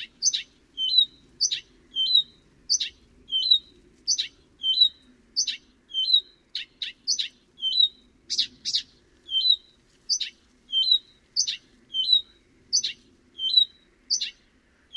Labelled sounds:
Blyth's Reed Warbler (Acrocephalus dumetorum)
- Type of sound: song